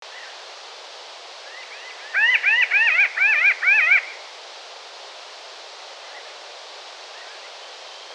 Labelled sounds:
Pinyon Jay (Gymnorhinus cyanocephalus)
- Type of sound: call
- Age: adult
- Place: Flat Iron Trail, Deschutes County, Oregon, United States
- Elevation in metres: 1100
- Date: 2020-03-01 11:05